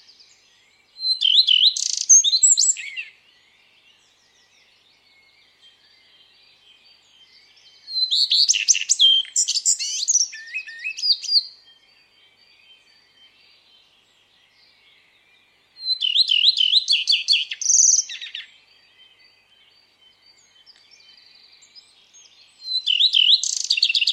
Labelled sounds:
Common Redstart (Phoenicurus phoenicurus)